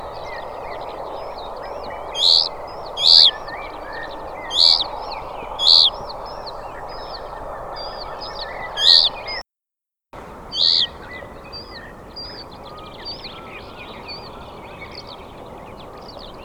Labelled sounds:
Eurasian Skylark (Alauda arvensis)
- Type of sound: call
- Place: Botten, Mörkö, Stockholms län, Sweden
- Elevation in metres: 0
- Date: 2016-04-12 07:00
- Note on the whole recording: Seemingly transits smoothly into Skylark song at 00:46, 01:30, but that may be an incorrect interpretation